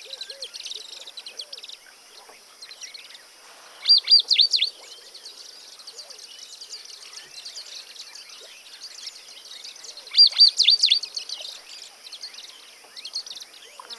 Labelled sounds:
African Pied Wagtail (Motacilla aguimp)
- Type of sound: call